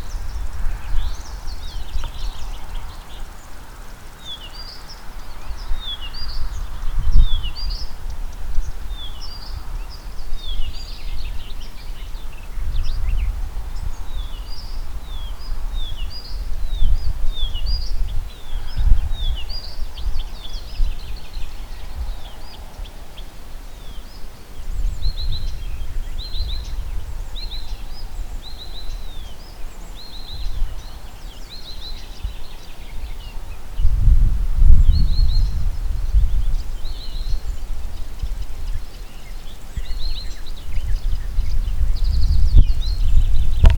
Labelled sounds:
Blyth's Reed Warbler (Acrocephalus dumetorum)
- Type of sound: song